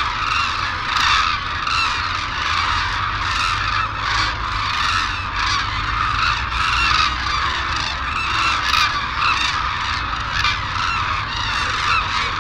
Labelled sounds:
Hooded Crane (Grus monacha)